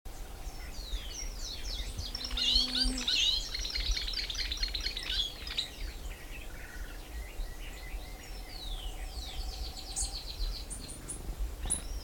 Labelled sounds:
Scarlet-bellied Mountain Tanager (Anisognathus igniventris)
- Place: La Cristalina, Colombia
- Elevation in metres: 3100
- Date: 2002-02-23